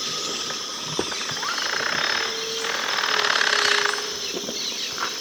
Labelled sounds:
Blue-throated Piping Guan (Pipile cumanensis)
- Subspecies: grayi
- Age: adult
- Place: Bodoquena, Mato Grosso do Sul, Brazil
- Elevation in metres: 240
- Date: 2023-11-21 07:30